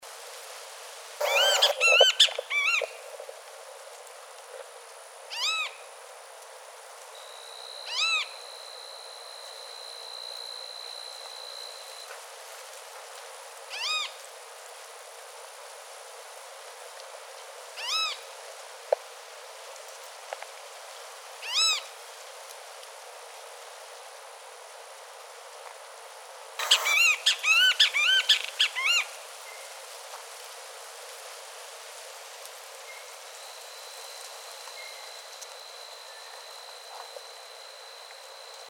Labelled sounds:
Great Kiskadee (Pitangus sulphuratus)
- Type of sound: call
- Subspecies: texanus
- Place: 5 (near Creole), Cameron Parish, Louisiana, United States
- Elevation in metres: 0
- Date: 2009-11-07 16:00
- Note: Response to playback from one of two individuals (which attempted nesting here in the previous months); perched in apex of Celtis tree in Live Oak/Hackberry chenier. This is the closest to a 'dawn song' like vocalization I've yet heard from texanus, and it was only given immediately in response to playback (playback edited out)